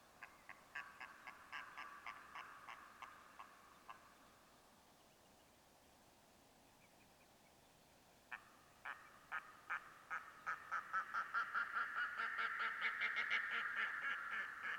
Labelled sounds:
Red-throated Loon (Gavia stellata)
- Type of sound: flight call